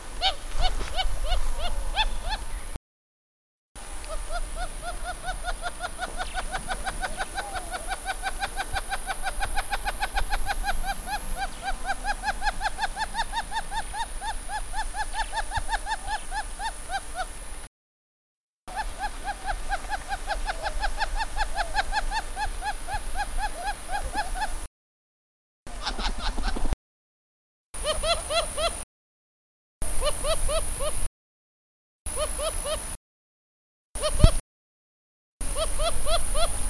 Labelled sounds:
Wattled Jacana (Jacana jacana)
- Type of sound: call
- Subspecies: hypomelaena
- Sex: female
- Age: adult
- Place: Chepo, Panamá, Panama
- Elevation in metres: 20
- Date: 2015-07-17 12:00
- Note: This jacana was female, visually determined by obvious sexual size dimorphism. Bouts from this individual have been condensed into a single file with 1 second of silence between bouts